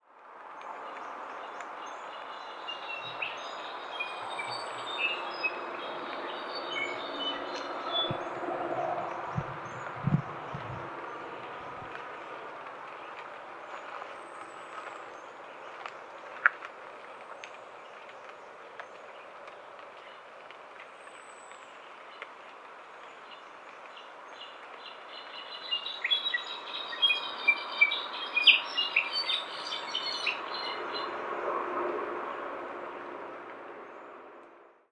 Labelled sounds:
Brown-backed Solitaire (Myadestes occidentalis)
- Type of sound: song
- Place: Santuario Bosque de Niebla, Mexico
- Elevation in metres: 1400
- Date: 2016-04-06 07:30